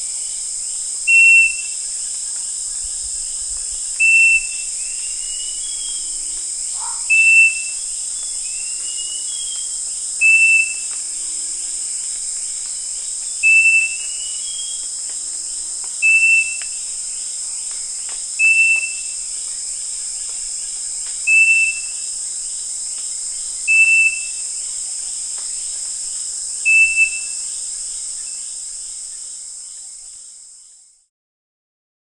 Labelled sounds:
Short-tailed Scimitar Babbler (Napothera danjoui)
- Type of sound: song